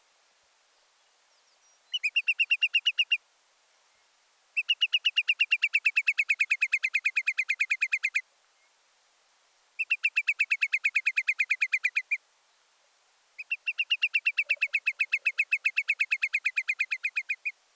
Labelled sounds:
Hudsonian Whimbrel (Numenius hudsonicus)
- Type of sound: song